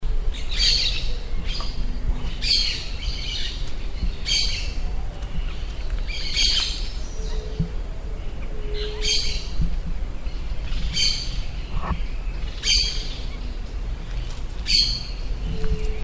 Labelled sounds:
Yellow-chevroned Parakeet (Brotogeris chiriri)
- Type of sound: song
- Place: Garça, São Paulo, Brazil
- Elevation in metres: 650
- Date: 2010-10-31 10:00
- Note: FNJV 30166